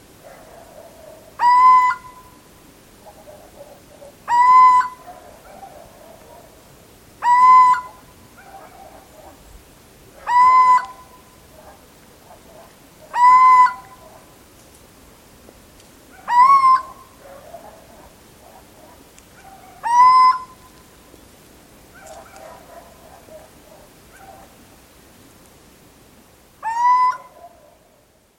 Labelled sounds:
Little Owl (Athene noctua)